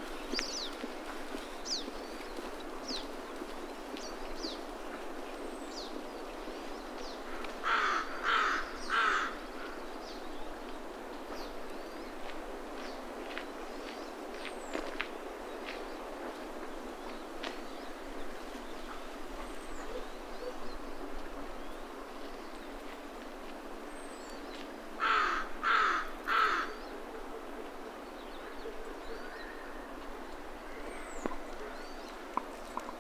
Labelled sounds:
Pine Siskin (Spinus pinus)